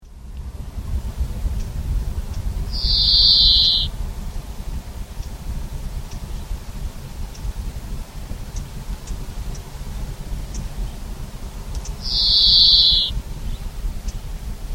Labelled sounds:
European Greenfinch (Chloris chloris)
- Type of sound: call
- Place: Zlatinata, Strelcha, Pazardzhik Province, Bulgaria
- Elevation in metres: 480
- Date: 2015-08-02 17:52